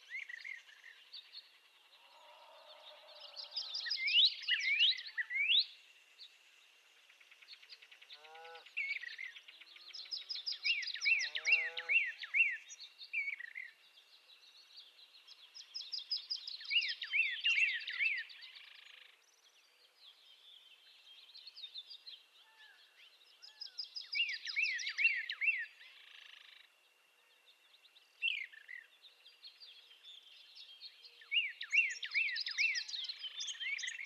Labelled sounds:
Pyrrhuloxia (Cardinalis sinuatus)
- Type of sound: song